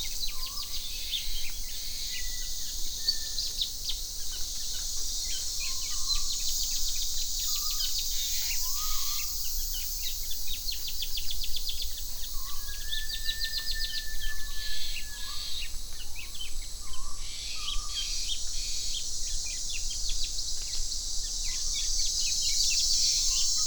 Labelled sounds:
Dot-winged Antwren (Microrhopias quixensis)
- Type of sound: call